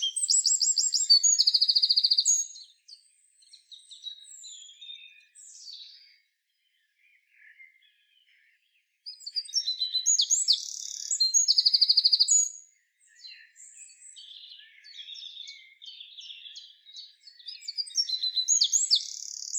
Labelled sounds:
Eurasian Wren (Troglodytes troglodytes)
- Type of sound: song